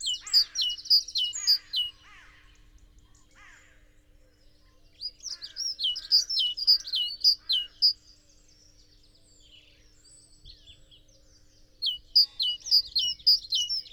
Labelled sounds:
Great Tit (Parus major)